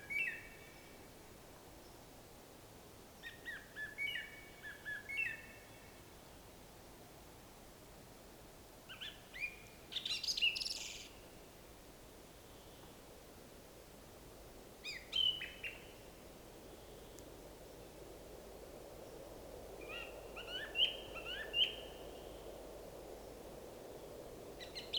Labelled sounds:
Song Thrush (Turdus philomelos)
- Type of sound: song